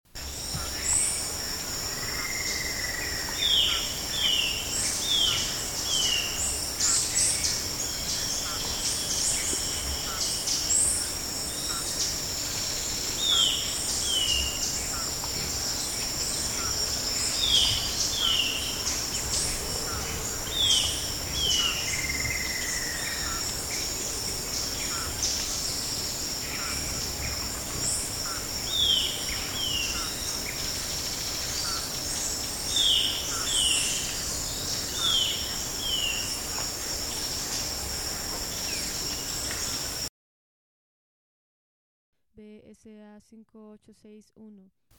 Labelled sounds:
Ringed Antpipit (Corythopis torquatus)
- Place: PNN Chiribiquete, cunaré- Amú, Colombia
- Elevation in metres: 350
- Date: 2001-01-02